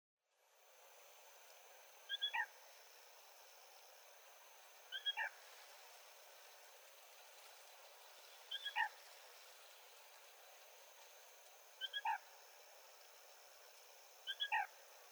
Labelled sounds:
Black Rail (Laterallus jamaicensis)
- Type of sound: song
- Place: West Pond, near Laguna Dam, north of Yuma, Imperial Co, California, United States
- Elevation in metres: 50
- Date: 2013-05-02 19:32
- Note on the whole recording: from marsh on lake, a second bird started calling at 1:52 in the recording